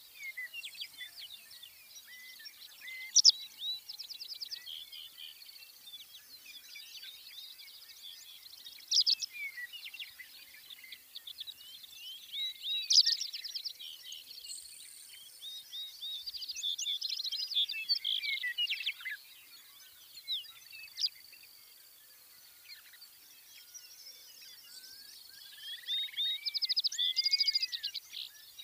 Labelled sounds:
Horned Lark (Eremophila alpestris)